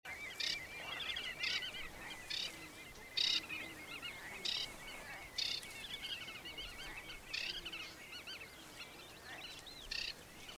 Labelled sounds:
Paddyfield Warbler (Acrocephalus agricola)
- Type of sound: call
- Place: Lake Bilikol, Kazakhstan
- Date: 2009-05-04 10:00